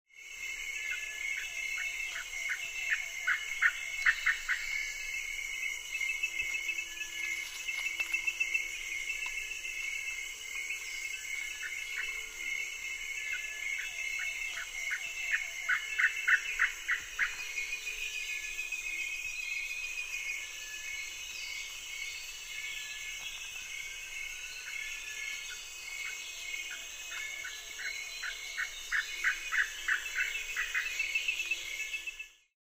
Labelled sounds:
Yellow-whiskered Greenbul (Eurillas latirostris)
- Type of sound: song
- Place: Ankasa NR, Ghana
- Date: 2022-03-26 08:00